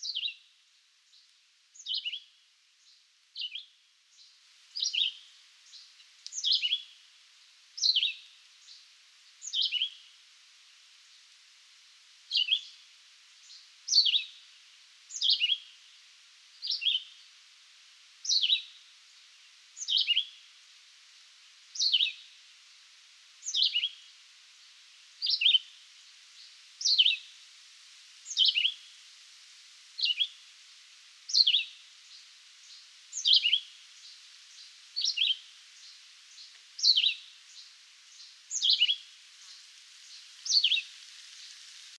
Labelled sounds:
Philadelphia Vireo (Vireo philadelphicus)
- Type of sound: song